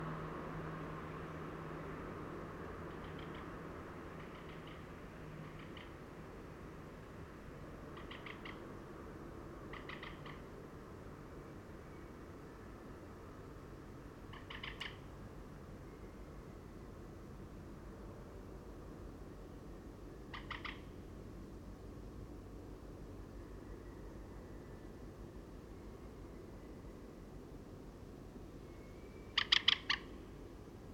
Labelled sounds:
Common Moorhen (Gallinula chloropus)
- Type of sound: nocturnal flight call
- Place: Birkirkara, Malta
- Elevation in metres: 50
- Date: 2020-03-11 01:30